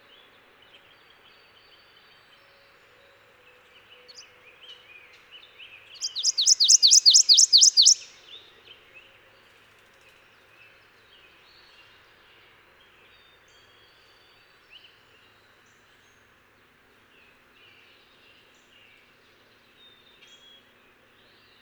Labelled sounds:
Prothonotary Warbler (Protonotaria citrea)
- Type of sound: song